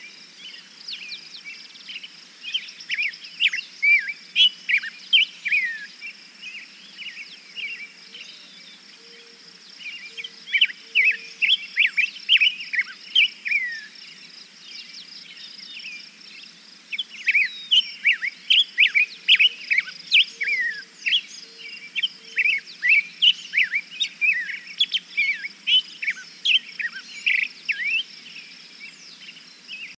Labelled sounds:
Black-headed Grosbeak (Pheucticus melanocephalus)
- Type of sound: song